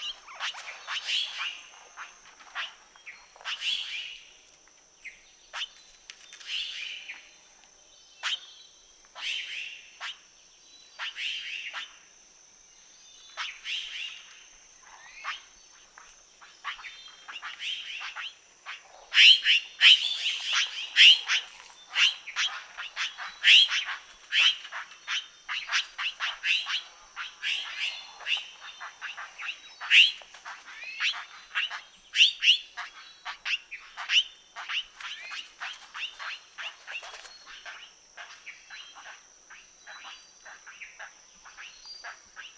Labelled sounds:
Transvolcanic Jay (Aphelocoma ultramarina)
- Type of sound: call